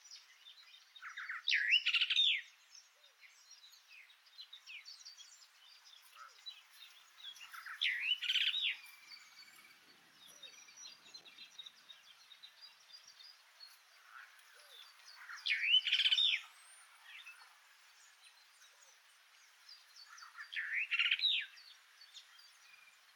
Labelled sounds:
Rüppell's Starling (Lamprotornis purpuroptera)
- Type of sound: song